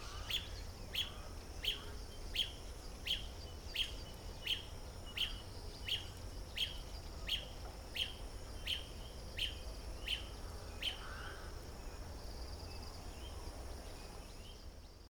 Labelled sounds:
Lesser Honeyguide (Indicator minor)
- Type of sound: song